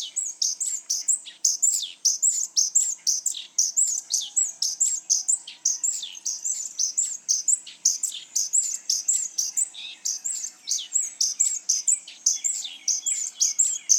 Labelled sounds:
Seychelles Sunbird (Cinnyris dussumieri)
- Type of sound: song